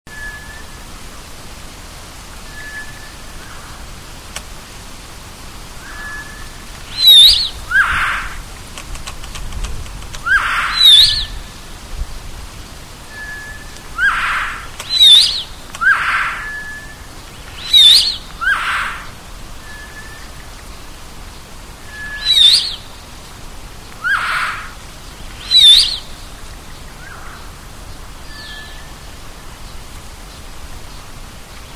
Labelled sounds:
Turquoise Jay (Cyanolyca turcosa)
- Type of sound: song
- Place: Ecuador La Libertad, Cañar, Ecuador
- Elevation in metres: 3000
- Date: 2002-08-13 17:00